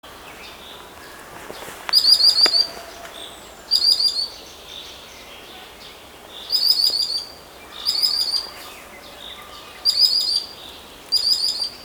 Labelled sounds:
Common Sandpiper (Actitis hypoleucos)
- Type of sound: alarm call
- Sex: female
- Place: Cheboksary, gorod Cheboksary, Республика Чувашская - Чувашия, Russian Federation
- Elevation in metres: 190
- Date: 2014-06-08 11:00